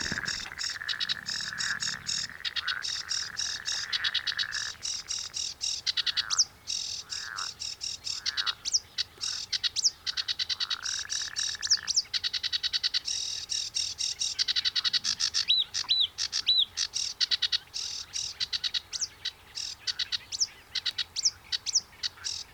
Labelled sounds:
Sedge Warbler (Acrocephalus schoenobaenus)
- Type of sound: song
- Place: Gedser, Kroghage, Denmark
- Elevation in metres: 2
- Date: 2010-06-06 07:39